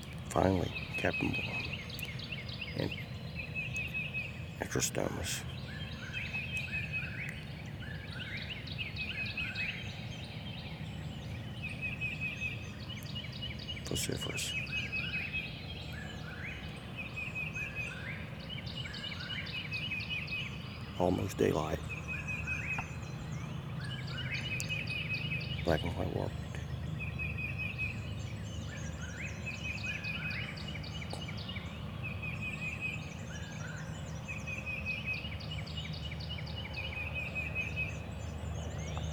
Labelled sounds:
Eastern Whip-poor-will (Antrostomus vociferus)
- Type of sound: song